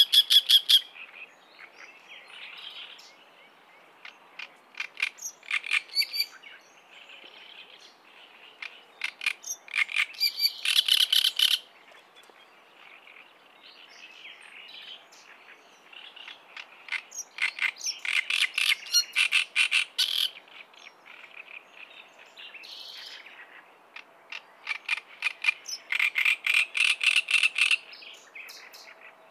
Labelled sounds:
Great Reed Warbler (Acrocephalus arundinaceus)
- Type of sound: song